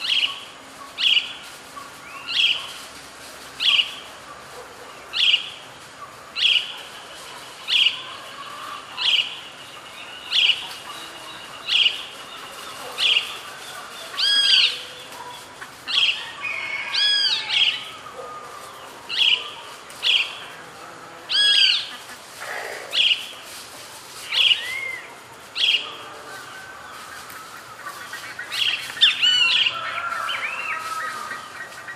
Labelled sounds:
Boat-billed Flycatcher (Megarynchus pitangua)